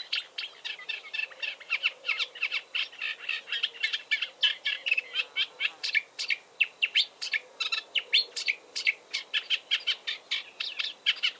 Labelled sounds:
Eurasian Reed Warbler (Acrocephalus scirpaceus)
- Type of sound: song